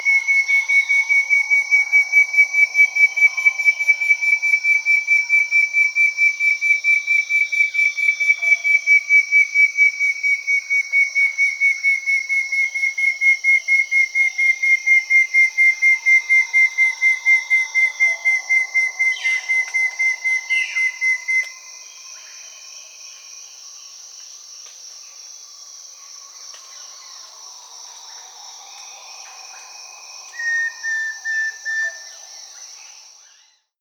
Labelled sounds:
Southern Nightingale-Wren (Microcerculus marginatus)
- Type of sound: song
- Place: Reserva Natural Palmarí, Rio Javarí, AM, Brazil
- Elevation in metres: 80
- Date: 2018-08-23 06:30